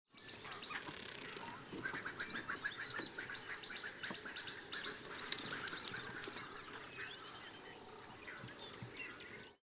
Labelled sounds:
Blue Waxbill (Uraeginthus angolensis)
- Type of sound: call
- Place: Popa Falls, Namibia
- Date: 2016-11-18 5:45